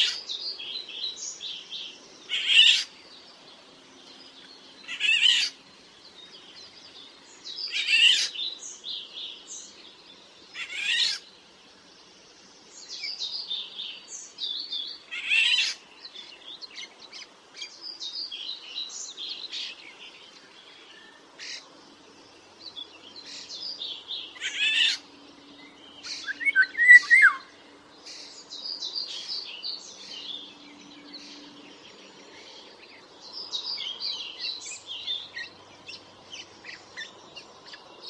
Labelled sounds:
Eurasian Golden Oriole (Oriolus oriolus)